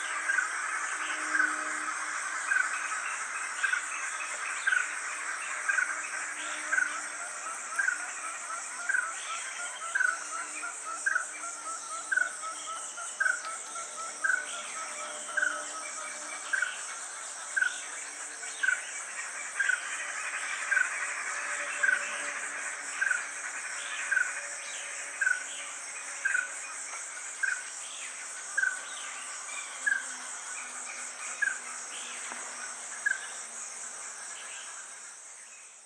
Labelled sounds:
Yellow-fronted Tinkerbird (Pogoniulus chrysoconus)
- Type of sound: song